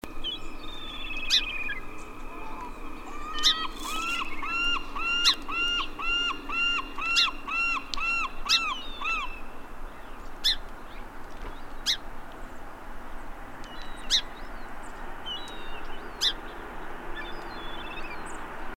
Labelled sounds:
Glaucous-winged Gull (Larus glaucescens)
- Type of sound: call
- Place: Pedder Bay, Metchosin, Vancouver Island, BC, Canada
- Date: 2012-10-10 08:01